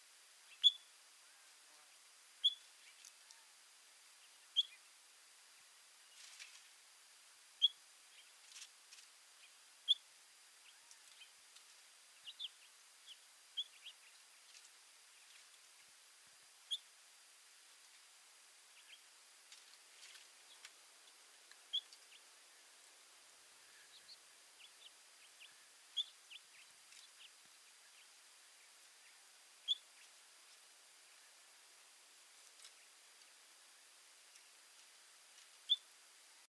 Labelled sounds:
Abert's Towhee (Melozone aberti)
- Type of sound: call